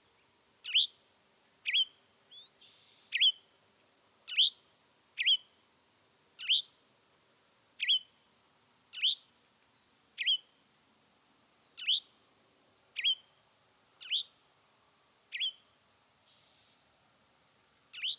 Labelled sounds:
Grey Vireo (Vireo vicinior)